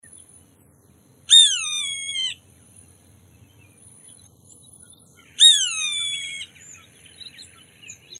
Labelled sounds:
Blackish Rail (Pardirallus nigricans)
- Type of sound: call
- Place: Dique do Furadinho, Cubatão, São Paulo, Brazil
- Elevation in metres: 10
- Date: 2013-11-04 05:30